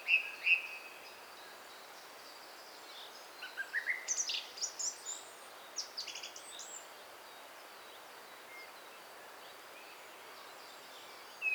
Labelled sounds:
Song Thrush (Turdus philomelos)
- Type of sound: song